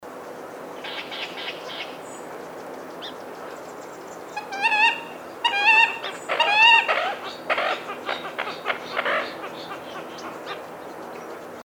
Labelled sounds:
American Coot (Fulica americana)
- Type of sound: call
- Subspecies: americana
- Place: Sweetwater Wetlands, Pima County, Arizona, United States
- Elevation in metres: 700
- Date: 2018-01-12 12:31